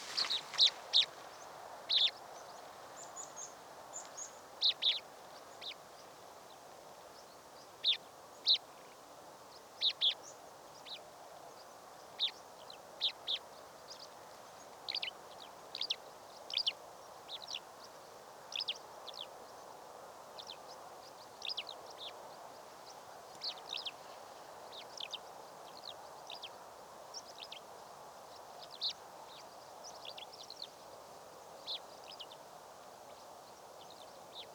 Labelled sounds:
Richard's Pipit (Anthus richardi)
- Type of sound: call, flight call
- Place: Mas Chauvet / ISTRES, France
- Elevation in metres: 30
- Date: 2021-11-21 10:00